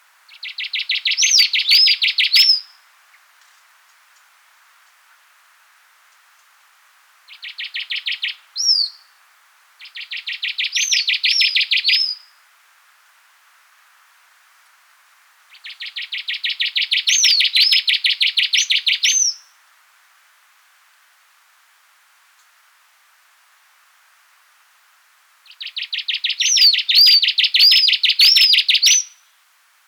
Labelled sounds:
Evergreen Forest Warbler (Bradypterus lopezi)
- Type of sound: song
- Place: Dibililo camp, daily trips from camp, Mafwemiro forest, Mpwapwa, Dodoma Region, Tanzania
- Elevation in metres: 2100
- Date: 2019-06-08 08:38
- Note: Volume turned down and high pass applied using Audacity